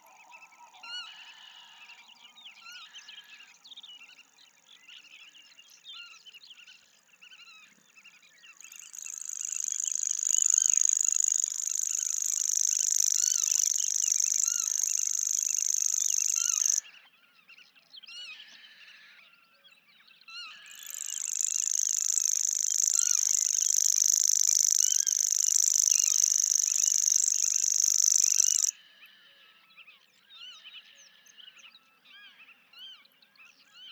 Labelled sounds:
Common Grasshopper Warbler (Locustella naevia)
- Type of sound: song